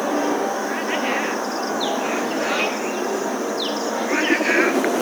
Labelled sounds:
Splendid Starling (Lamprotornis splendidus)
- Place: Entebbe, Wakiso, Central Region, Uganda
- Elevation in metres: 1200
- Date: 2023-04-30 15:00